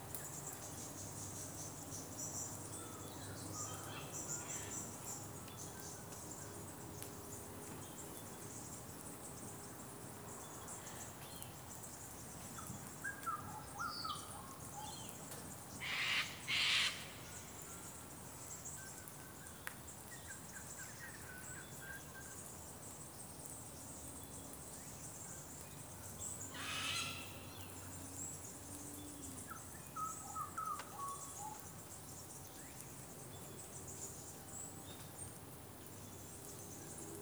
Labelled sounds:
Brown Thornbill (Acanthiza pusilla)